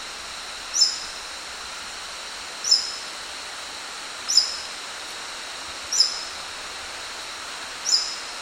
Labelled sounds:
Purple-bearded Bee-eater (Meropogon forsteni)
- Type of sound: song
- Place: Lore Lindu National Park, Sulawesi, Indonesia
- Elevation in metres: 1900
- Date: 2013-09-29 15:00